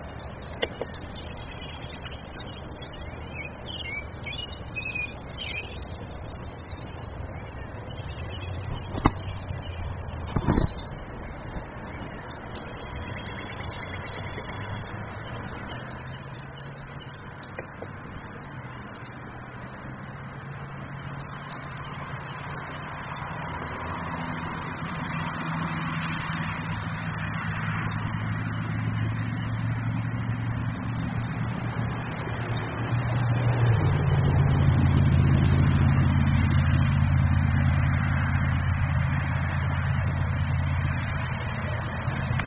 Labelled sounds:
Tennessee Warbler (Leiothlypis peregrina)
- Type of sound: song